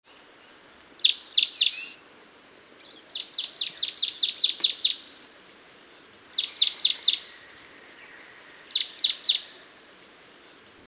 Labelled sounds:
Rufescent Prinia (Prinia rufescens)
- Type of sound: song
- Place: Prey Veng, Preah Vihear, Cambodia
- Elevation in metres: 90
- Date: 2012-12-28 09:59